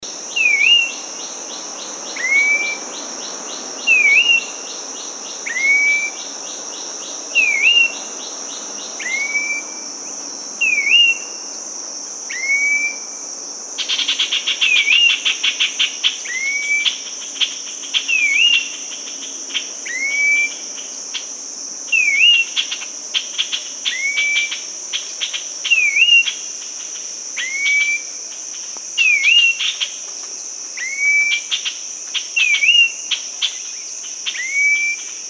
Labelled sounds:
Streaked Wren-Babbler (Gypsophila brevicaudata)
- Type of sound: song
- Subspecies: proxima
- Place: Nam Kading, Highway 8 at km 78, Laos
- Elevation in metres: 500
- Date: 2013-02-27 10:08
- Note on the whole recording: Amoungst limestone rocks in a forested gully with stream